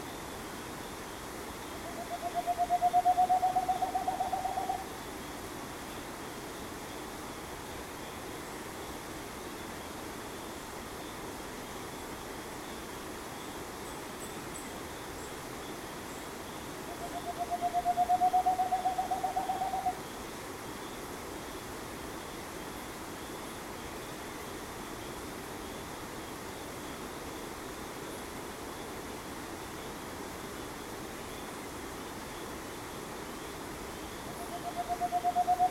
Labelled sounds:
Moustached Antpitta (Grallaria alleni)
- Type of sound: song
- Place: Otun Quimbaya, Pereira, Risaralda, Colombia
- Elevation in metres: 1943
- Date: 2011-02-15 08:18
- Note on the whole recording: Natural song. Distance to mic. 3.5m, singing from top of boulder 1.5m above ground, different individual from 14/02